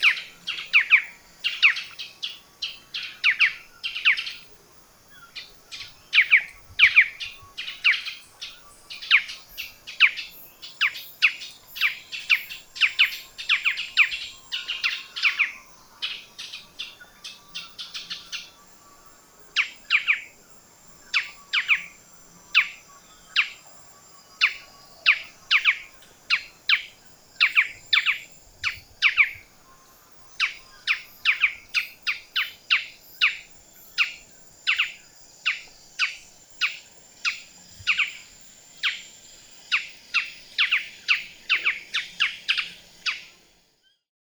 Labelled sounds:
Coraya Wren (Pheugopedius coraya)
- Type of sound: call